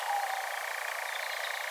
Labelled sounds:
Tawny Owl (Strix aluco)
- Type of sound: call
- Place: Leusden, Woudenberg, Utrecht, Netherlands
- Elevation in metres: 40
- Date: 2017-05-27 22:17